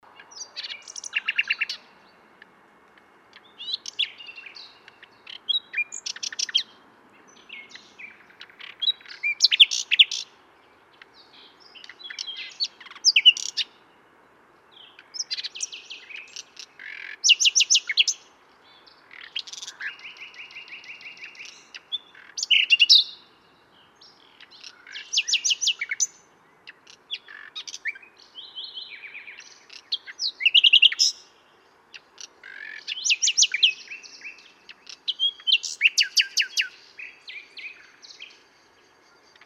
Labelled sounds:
Common Nightingale (Luscinia megarhynchos)
- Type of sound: song
- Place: El Baix Llobregat (near Esparreguera), Barcelona, Catalunya, Spain
- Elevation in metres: 200
- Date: 2018-06-17 09:40
- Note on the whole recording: singing at sunset